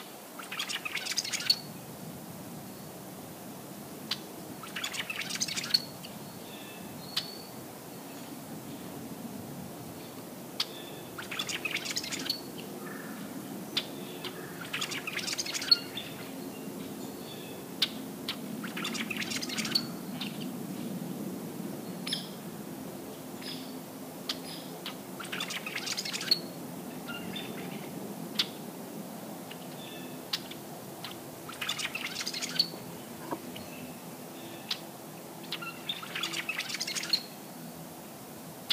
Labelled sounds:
Rusty Blackbird (Euphagus carolinus)